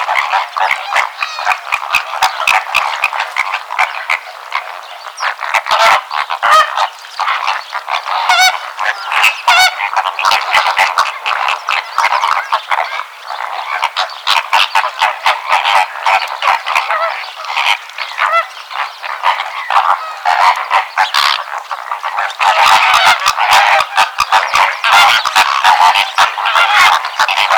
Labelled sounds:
Greater Flamingo (Phoenicopterus roseus)